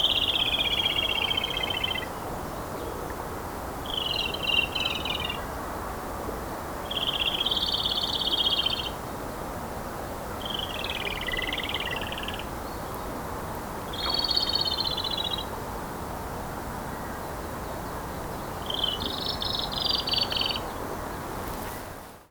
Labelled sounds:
Rufous-tailed Robin (Larvivora sibilans)
- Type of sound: song